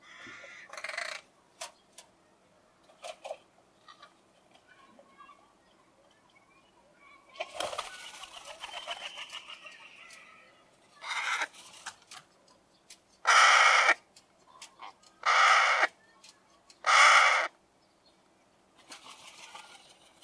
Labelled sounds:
Hooded Crow (Corvus cornix)
- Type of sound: call, subsong
- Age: juvenile
- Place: Berlin-Kreuzberg, Germany
- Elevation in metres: 40
- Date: 2022-06-23 10:00